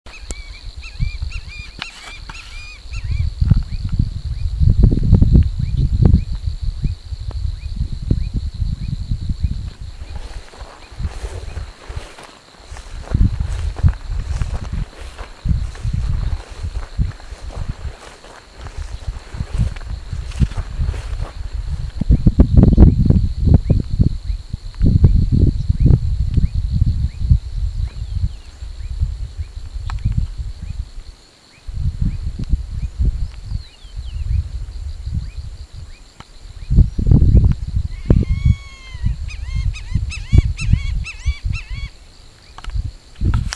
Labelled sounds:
White-tailed Hawk (Geranoaetus albicaudatus)
- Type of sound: call
- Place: San Carlos Guaroa, Meta, Colombia
- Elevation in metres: 220
- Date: 2013-10-02 09:30